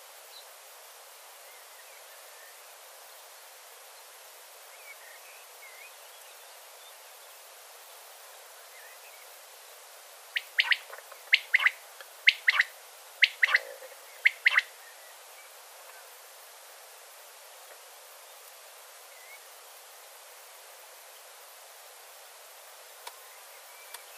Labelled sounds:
Common Quail (Coturnix coturnix)
- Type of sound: song